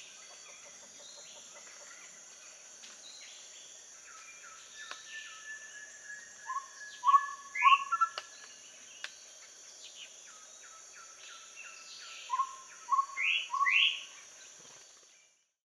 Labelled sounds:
Chestnut-rumped Babbler (Stachyris maculata)
- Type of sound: song